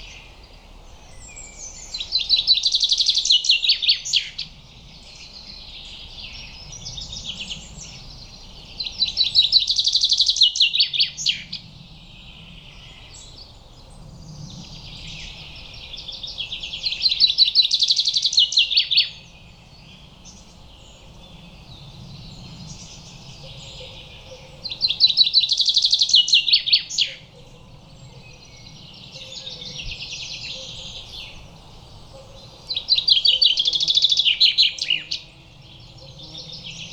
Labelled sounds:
Common Chaffinch (Fringilla coelebs)
- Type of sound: song